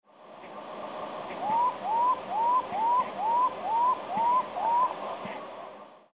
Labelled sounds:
Fiery-necked Nightjar (Caprimulgus pectoralis)
- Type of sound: call
- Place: Bushwillow Estate, Vaalkop Dam Nature Reserve, near Beestekraal, North West, South Africa
- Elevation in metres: 1000
- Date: 2016-03-20 23:00
- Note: These low calls were occasionally given in between song bouts